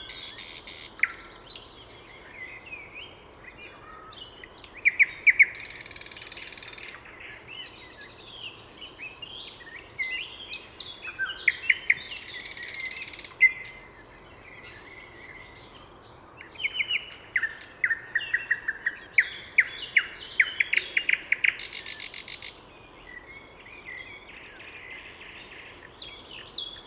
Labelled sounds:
Thrush Nightingale (Luscinia luscinia)
- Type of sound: song